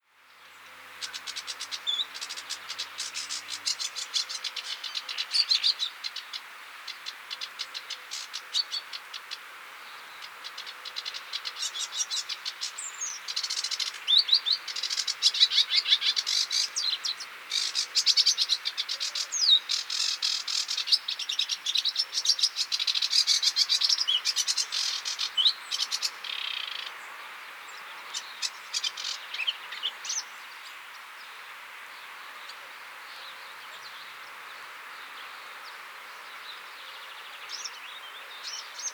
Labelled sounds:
Sedge Warbler (Acrocephalus schoenobaenus)
- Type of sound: song
- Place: Tychy, Tychy, śląskie, Poland
- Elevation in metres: 260
- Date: 2019-05-16 09:45
- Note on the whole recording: City park with ponds, high pass filter 1600 Hz, 12 dB, ZOOM H1n